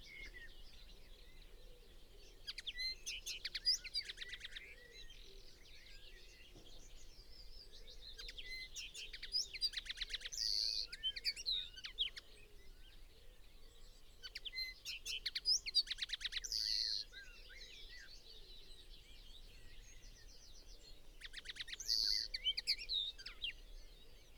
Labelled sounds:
Common Linnet (Linaria cannabina)
- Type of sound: song